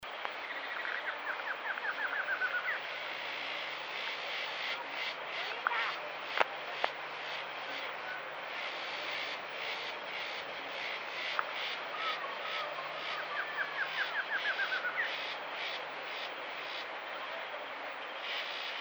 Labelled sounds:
Barred Antshrike (Thamnophilus doliatus)
- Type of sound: song
- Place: Rio Pirai - semi-arid foothills of Andes near Sant, Bolivia
- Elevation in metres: 420
- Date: 1992-01-12 11:15